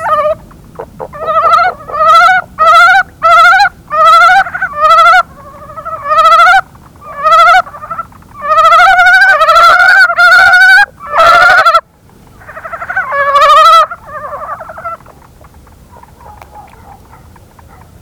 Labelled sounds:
Dybovsky's Frog (Rana dybowskii)
- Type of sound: advertisement call